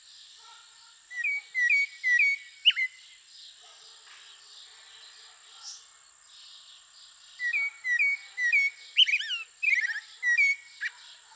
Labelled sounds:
Clay-colored Thrush (Turdus grayi)
- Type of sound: song
- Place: San Agustín Etla, San Agustín Etla, Oaxaca, Mexico
- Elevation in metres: 1800
- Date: 2021-04-30 19:30